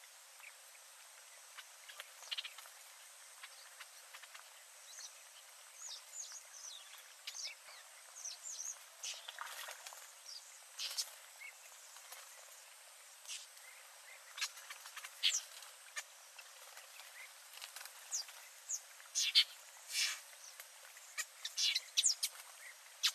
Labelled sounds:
Black-headed Weaver (Ploceus melanocephalus)